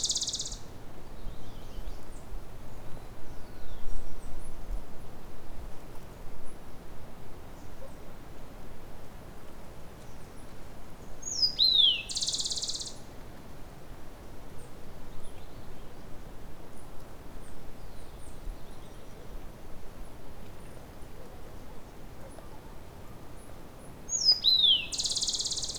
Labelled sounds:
Rufous-collared Sparrow (Zonotrichia capensis)
- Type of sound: song